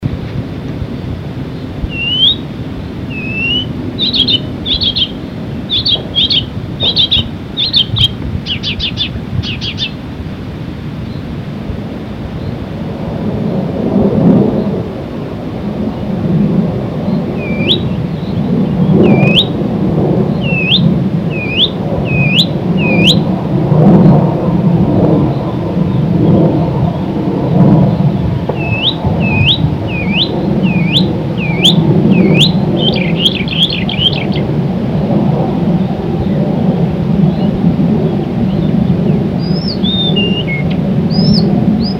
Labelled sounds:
Blyth's Reed Warbler (Acrocephalus dumetorum)
- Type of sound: song
- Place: Vallø Slotspark, Stevns, Denmark
- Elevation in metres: 10
- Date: 2007-06-30